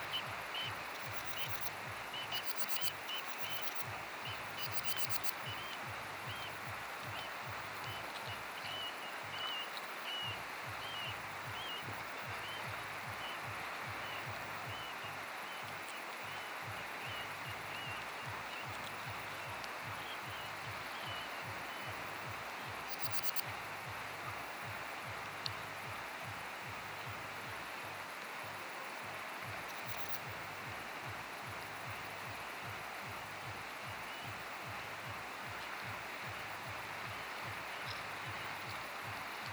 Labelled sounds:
Dunlin (Calidris alpina)